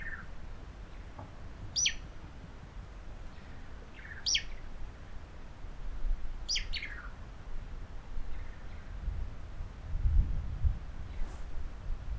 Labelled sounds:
Rwenzori Turaco (Gallirex johnstoni)
- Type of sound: call
- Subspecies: johnstoni
- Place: Rwenzori Mountains, Western Region, Uganda
- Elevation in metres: 3150
- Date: 2023-06-27 13:00